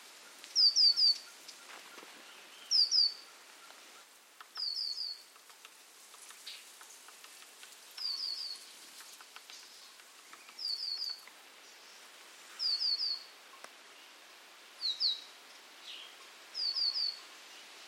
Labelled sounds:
West Mexican Euphonia (Euphonia godmani)
- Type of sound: call
- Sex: female
- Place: Cañón Cieneguilla, Alamos, Sonora, Mexico
- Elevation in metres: 550
- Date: 2013-12-14 07:30
- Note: Came in to whistled imitation of Ferruginous Pygmy-Owl. Not natural intervals. The first two calls, at least, were given by a female, but more than one bird was present